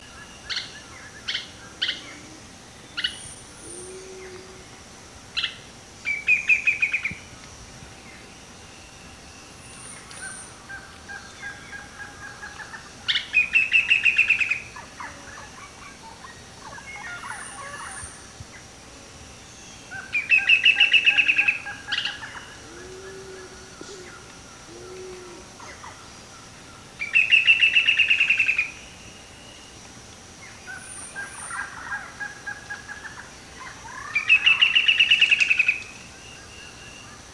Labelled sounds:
Dusky Antbird (Cercomacroides tyrannina)
- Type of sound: song
- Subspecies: tyrannina
- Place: Lower Rio Caura area, Bolivar, Venezuela
- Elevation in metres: 50
- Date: 1992-04-16
- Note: ID certainty 100%. (Archiv. tape 2 side A track 30 seq. A)